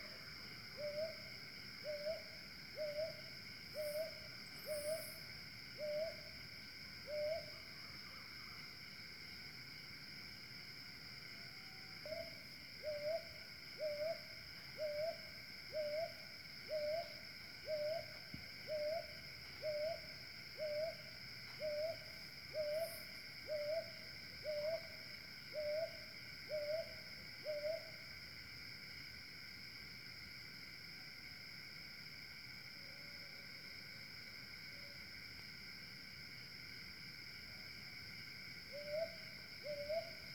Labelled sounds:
Brown Hawk-Owl (Ninox scutulata)
- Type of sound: call